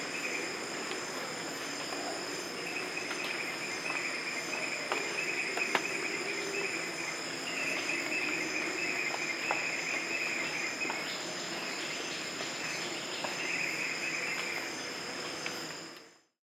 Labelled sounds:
Northern Golden Bulbul (Hypsipetes longirostris)
- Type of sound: song